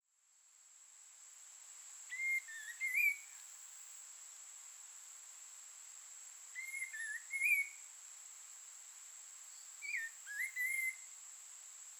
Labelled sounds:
Abbott's Babbler (Malacocincla abbotti)
- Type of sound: song
- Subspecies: olivacea
- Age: adult
- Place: Dairy Farm Nature Park, Singapore
- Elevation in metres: 40
- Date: 2022-11-01 08:30